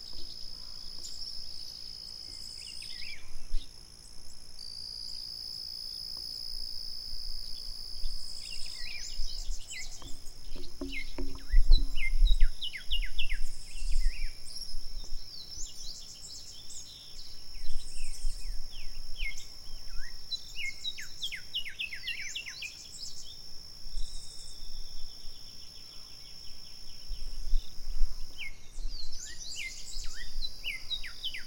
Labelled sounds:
Black-striped Sparrow (Arremonops conirostris)
- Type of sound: song